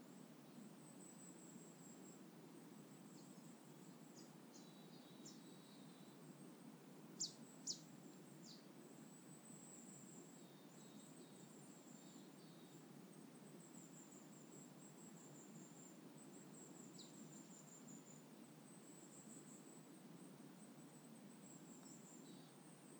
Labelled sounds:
Goldcrest (Regulus regulus)
- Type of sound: call